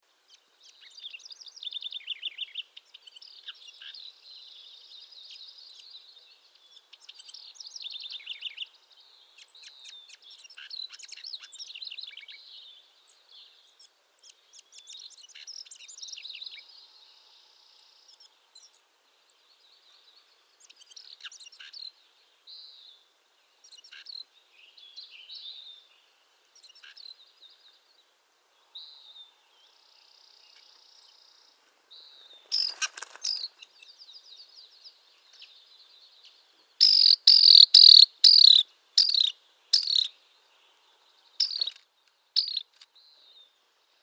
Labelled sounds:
House Wren (Troglodytes aedon)
- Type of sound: call, song
- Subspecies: parkmanii
- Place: Hannagan Meadow region, Greenlee County, Arizona, United States
- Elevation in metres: 2600
- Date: 2019-05-31 05:44